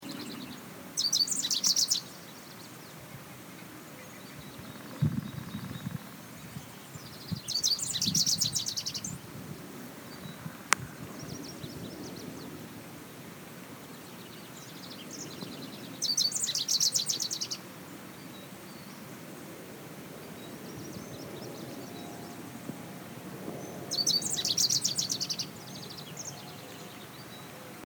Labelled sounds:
Rufous-crowned Sparrow (Aimophila ruficeps)
- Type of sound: song
- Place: San Diego National Wildlife Refuge, Spring Valley, San Diego County, California, United States
- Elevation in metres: 90
- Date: 2019-04-19 09:00